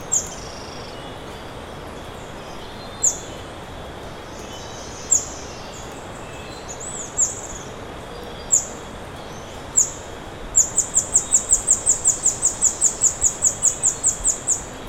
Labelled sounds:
Rusty-winged Barbtail (Premnornis guttuliger)
- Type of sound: call, song
- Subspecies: guttuliger
- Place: SFF Otun-Quimbaya, Risaralda, Colombia
- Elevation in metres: 1900
- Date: 2018-03-30 07:27